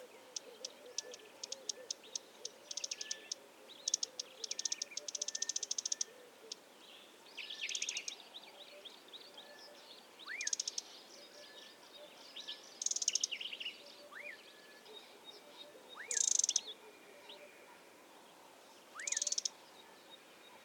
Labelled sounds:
Neddicky (Cisticola fulvicapilla)
- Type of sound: alarm call
- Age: adult
- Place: Ndlambe Local Municipality (near Boesmansriviermond), Western District, Eastern Cape, South Africa
- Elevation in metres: 20
- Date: 2021-09-04 09:30
- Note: Neddicky making the alarm call from a bush where it was foraging on the roadside in early Spring on a warm morning